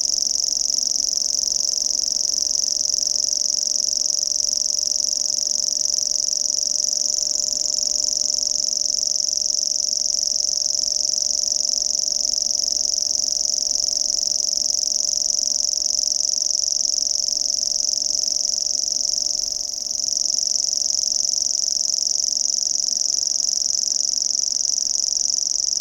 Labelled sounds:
Common Grasshopper Warbler (Locustella naevia)
- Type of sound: song